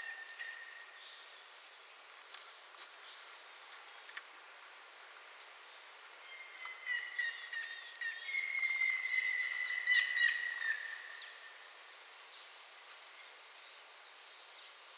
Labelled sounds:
Grey-headed Woodpecker (Picus canus)
- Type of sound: song